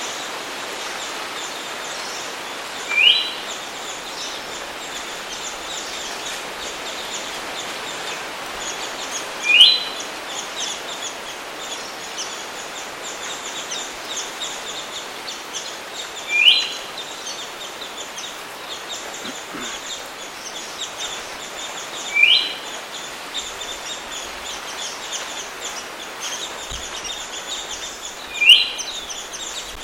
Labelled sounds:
Yellow-throated Whistler (Pachycephala macrorhyncha)
- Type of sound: song